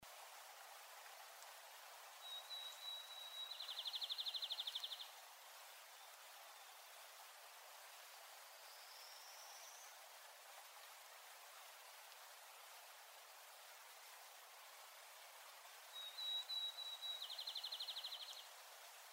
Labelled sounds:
Field Sparrow (Spizella pusilla)
- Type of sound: song
- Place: Raven Run, Fayette County, Kentucky, United States
- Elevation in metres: 280
- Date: 2015-05-22 09:30